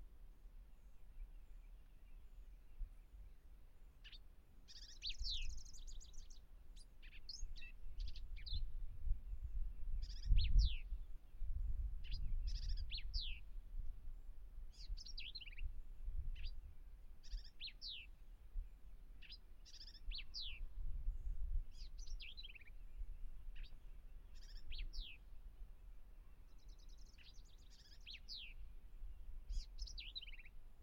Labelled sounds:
Black-capped Vireo (Vireo atricapilla)
- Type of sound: song